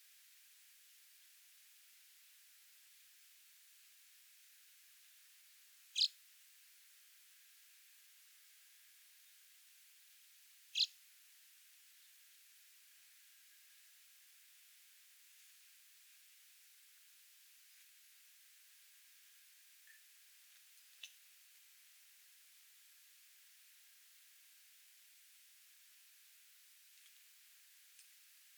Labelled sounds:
Mangrove Swallow (Tachycineta albilinea)
- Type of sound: call